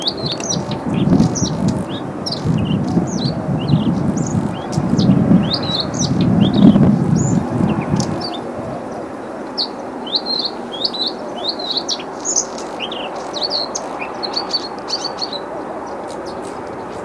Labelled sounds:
Bluethroat (Luscinia svecica)
- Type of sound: song
- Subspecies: svecica
- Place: International Birding and Research Centre Eilat (IBRCE), Israel
- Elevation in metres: 10
- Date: 2018-03-20 06:30